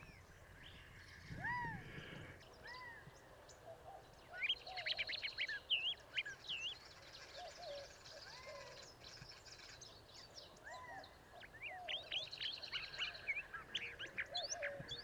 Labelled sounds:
Curve-billed Thrasher (Toxostoma curvirostre)